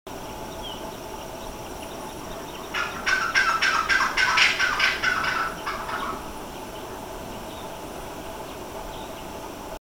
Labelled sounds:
Swierstra's Spurfowl (Pternistis swierstrai)
- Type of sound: call
- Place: Morro do Moco - higher areas (ANGOLA BIRDING ROUTE), Angola
- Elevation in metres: 2300
- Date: 2021-08-30 17:10